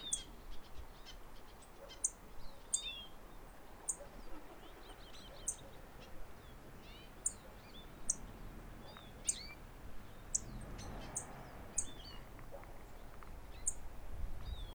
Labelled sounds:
Black-hooded Sierra Finch (Phrygilus atriceps)
- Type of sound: call